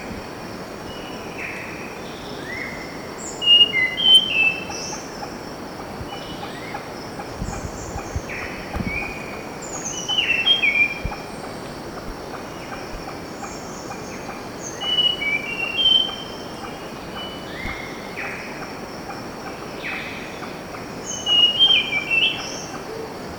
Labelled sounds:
Sulawesi Blue Flycatcher (Cyornis omissus)
- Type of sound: song